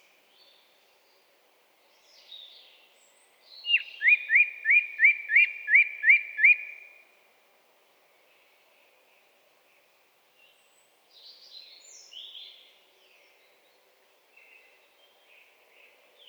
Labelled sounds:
Song Thrush (Turdus philomelos)
- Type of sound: song